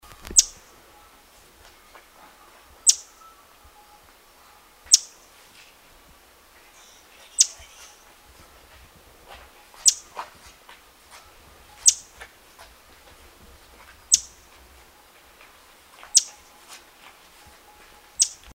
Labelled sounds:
Scaly-breasted Cupwing (Pnoepyga albiventer)
- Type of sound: call
- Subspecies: albiventer
- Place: Tashigang, Trashigang, Bhutan
- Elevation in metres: 800
- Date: 2012-11-17 10:30